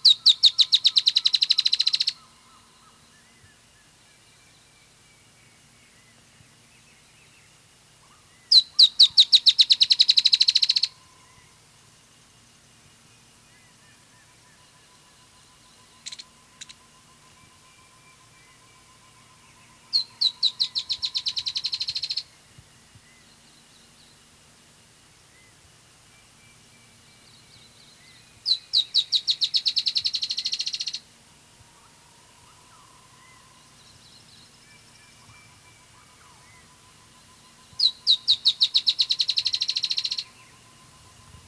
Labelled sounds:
Dusky-tailed Antbird (Drymophila malura)